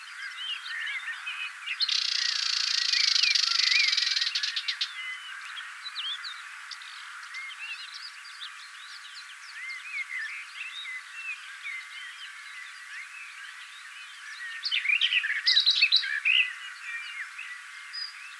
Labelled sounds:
Barred Warbler (Curruca nisoria)
- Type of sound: alarm call, call, song
- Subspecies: nisoria
- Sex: male
- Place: Pansheti, Mtskheta-Mtianeti, Georgia
- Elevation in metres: 1700
- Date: 2019-06-02 17:00
- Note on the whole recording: two males in seemingly aggressive vocal interaction including song and rattling calls